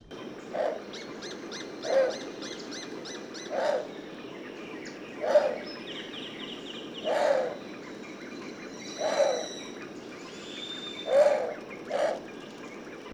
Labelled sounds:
Bare-throated Tiger Heron (Tigrisoma mexicanum)
- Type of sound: song
- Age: adult
- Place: Ventanilla, Mazunte, Santa María Tonameca, Oaxaca, Mexico
- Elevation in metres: 60
- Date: 2021-01-12 07:30